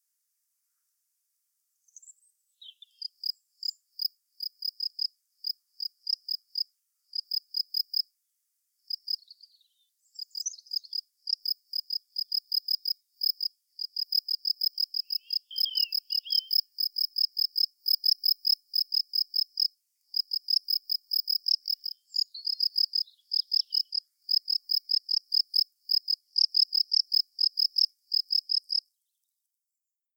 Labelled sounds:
Field Cricket (Gryllus campestris)
- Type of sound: song